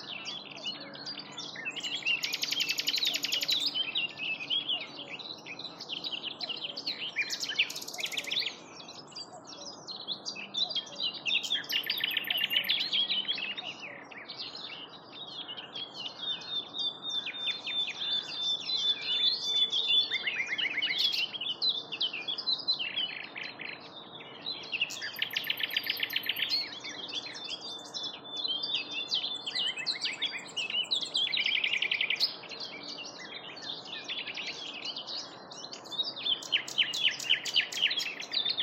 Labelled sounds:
Common Nightingale (Luscinia megarhynchos)
- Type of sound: song